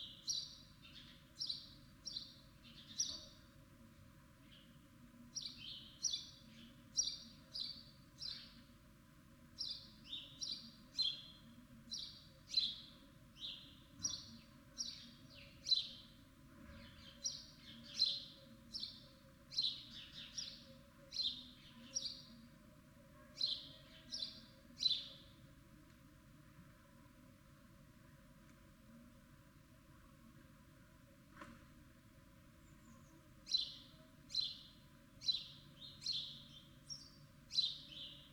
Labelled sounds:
House Sparrow (Passer domesticus)